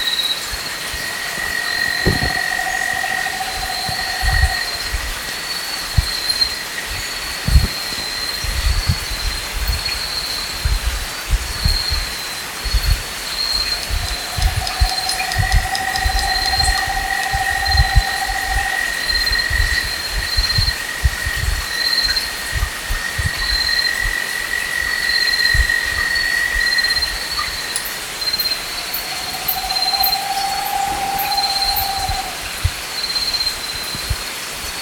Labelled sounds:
Middle American Screech Owl (Megascops guatemalae)
- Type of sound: song